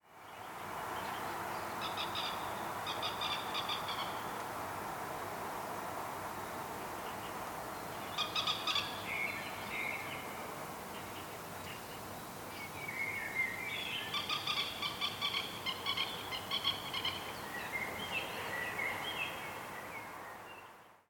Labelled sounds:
Common Moorhen (Gallinula chloropus)
- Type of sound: nocturnal flight call
- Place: Kisa Kulla (near Kisa), Kinda Municipality, Östergötlands län, Sweden
- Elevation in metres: 130
- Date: 2022-04-19 04:00